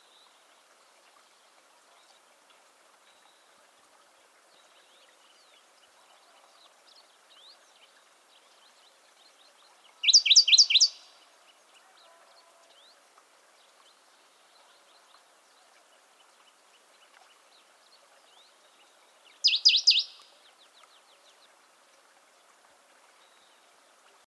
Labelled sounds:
Dusky Warbler (Phylloscopus fuscatus)
- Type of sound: song